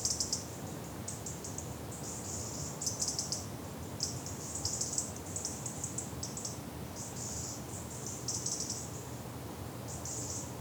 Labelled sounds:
European Robin (Erithacus rubecula)
- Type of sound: call